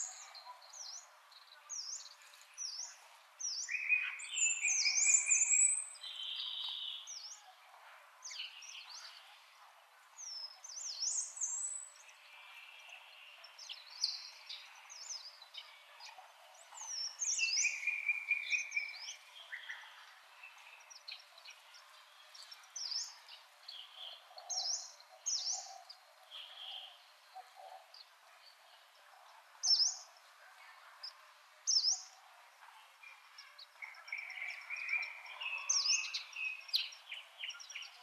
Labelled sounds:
Yellow-browed Warbler (Phylloscopus inornatus)